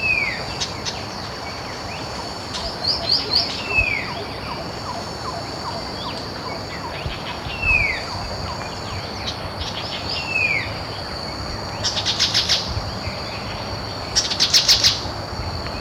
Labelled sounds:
Slaty Monarch (Mayrornis lessoni)
- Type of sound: call